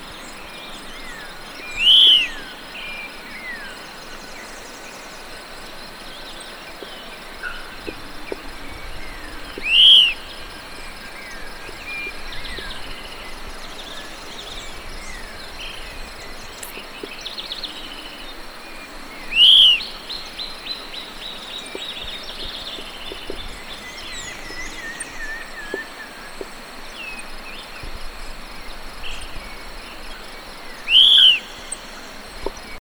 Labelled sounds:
Yellow-bellied Elaenia (Elaenia flavogaster)
- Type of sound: chamado